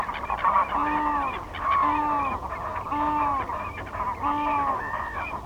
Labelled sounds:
Egyptian Goose (Alopochen aegyptiaca)
- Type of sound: alarm call, call, flight call, nocturnal flight call
- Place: Arrondissement de Sarrebourg-Château-Salins (near Tarquimpol), Moselle, Grand Est, France
- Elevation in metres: 220
- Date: 2023-02-12 07:00